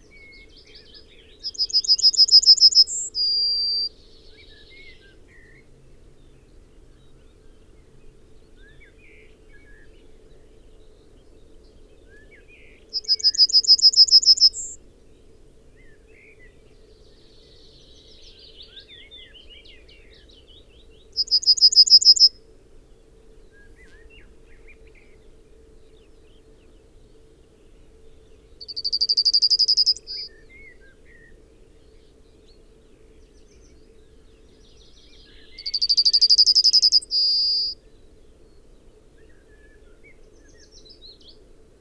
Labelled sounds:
Yellowhammer (Emberiza citrinella)
- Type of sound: song